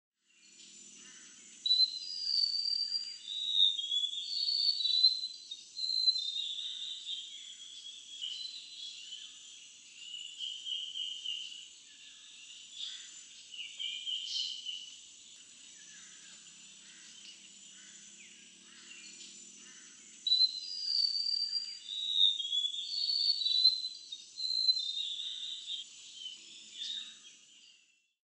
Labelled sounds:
Golden-bellied Gerygone (Gerygone sulphurea)
- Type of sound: song
- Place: Kuala Selangor, Selangor, Malaysia
- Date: 2014-06-09 09:30